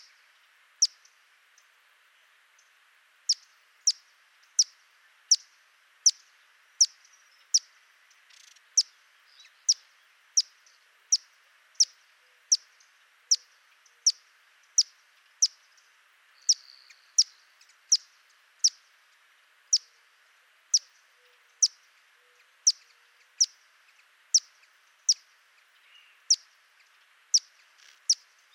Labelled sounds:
Rivoli's Hummingbird (Eugenes fulgens)
- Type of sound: call